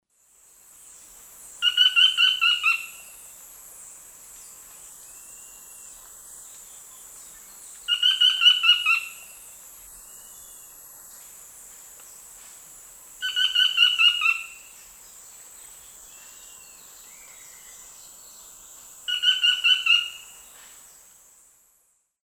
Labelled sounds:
Buff-throated Foliage-gleaner (Automolus ochrolaemus)
- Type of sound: song
- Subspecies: pallidigularis
- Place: Esmeraldas: San Miguel, Río Cayapas, Ecuador
- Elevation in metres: 60